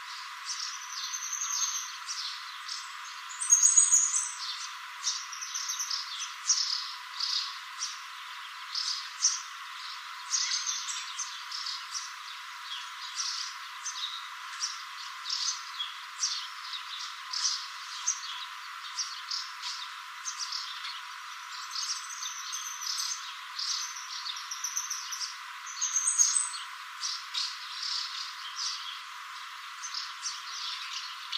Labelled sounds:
Little Swift (Apus affinis)
- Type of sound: flight call